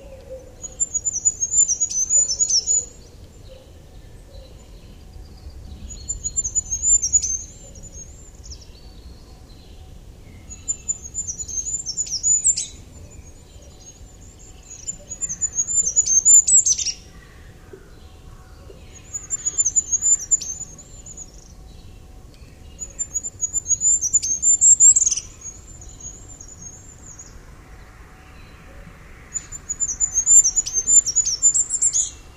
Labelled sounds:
Goldcrest (Regulus regulus)
- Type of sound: song